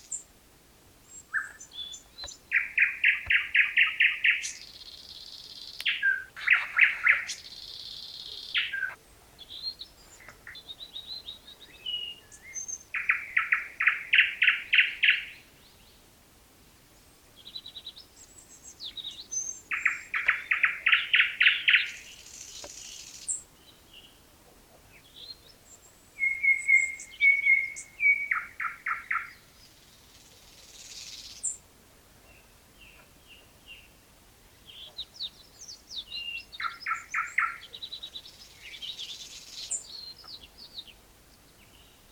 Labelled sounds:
Thrush Nightingale (Luscinia luscinia)
- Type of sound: song